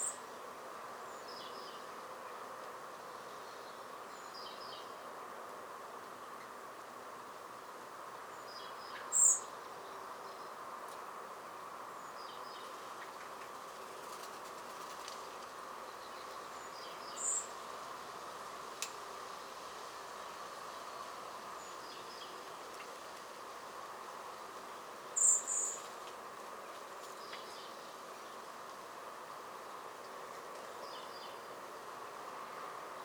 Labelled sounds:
Common Blackbird (Turdus merula)
- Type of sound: call